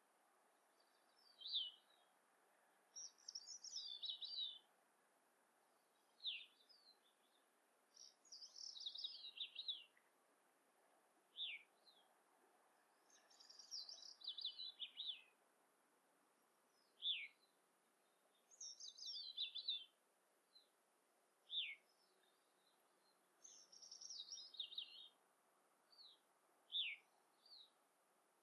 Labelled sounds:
Grey-cheeked Thrush (Catharus minimus)